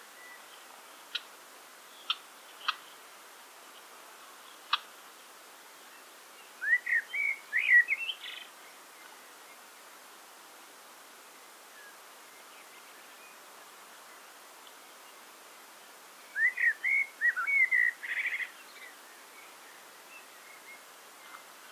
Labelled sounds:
Common Blackbird (Turdus merula)
- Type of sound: song